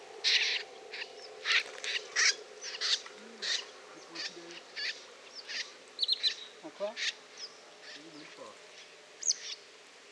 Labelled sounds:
Common Snipe (Gallinago gallinago)
- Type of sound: flight call
- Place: Durgun, Khovd, Mongolia
- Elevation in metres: 1200
- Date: 2022-09-03 09:00